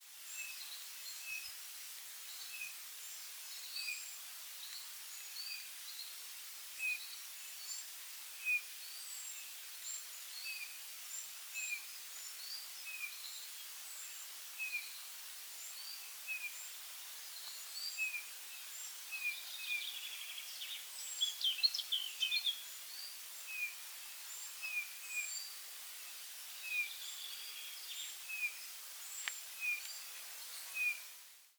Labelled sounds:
Eurasian Bullfinch (Pyrrhula pyrrhula)
- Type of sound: call
- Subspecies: europaea
- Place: Haut-Jura, Gex, Ain, France
- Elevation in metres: 1450
- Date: 2014-06-26 08:00